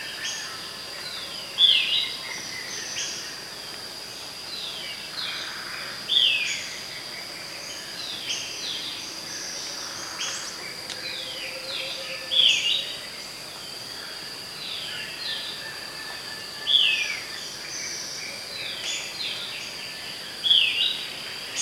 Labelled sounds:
Euler's Flycatcher (Lathrotriccus euleri)
- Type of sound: dawn song